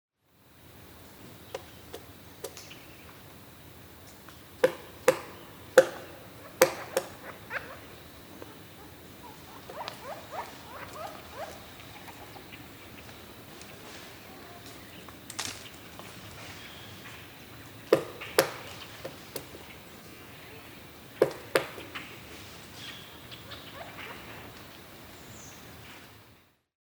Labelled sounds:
Pileated Woodpecker (Dryocopus pileatus)
- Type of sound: call
- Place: Congaree National Park (near Gadsden), Richland County, South Carolina, United States
- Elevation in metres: 50
- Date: 2014-11-10 09:16
- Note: swamp, faint calls and tapping from a pair in a tree, I didn't see which one called